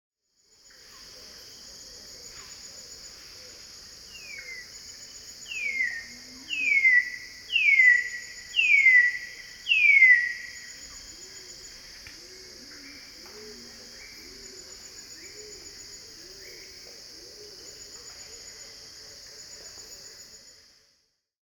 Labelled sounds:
Black Cicadabird (Edolisoma melas)
- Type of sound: song
- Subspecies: batantae
- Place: near Marandan Weser, Batanta, Indonesia
- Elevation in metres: 30
- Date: 2019-08-23 08:30